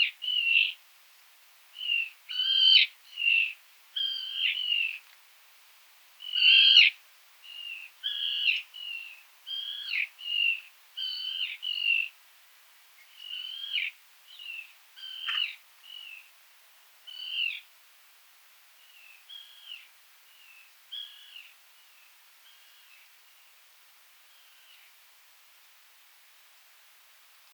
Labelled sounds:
Common Tern (Sterna hirundo)
- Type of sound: flight call